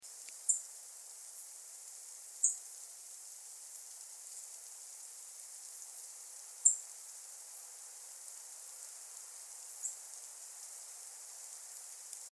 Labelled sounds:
Song Thrush (Turdus philomelos)
- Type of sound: call
- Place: Danderyd Municipality, Stockholms län, Sweden
- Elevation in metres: 10
- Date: 2022-08-20 06:02